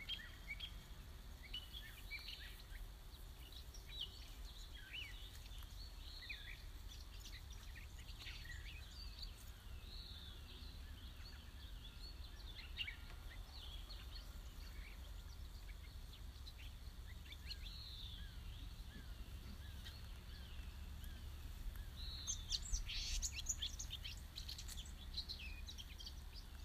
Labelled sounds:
Grey Catbird (Dumetella carolinensis)
- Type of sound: song